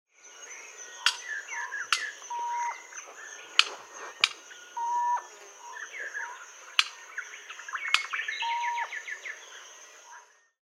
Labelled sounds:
Grey-headed Bushshrike (Malaconotus blanchoti)
- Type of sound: call
- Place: Mutulanganga area, Southern province, Zambia
- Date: 2017-12-05 06:15
- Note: Call and bill snapping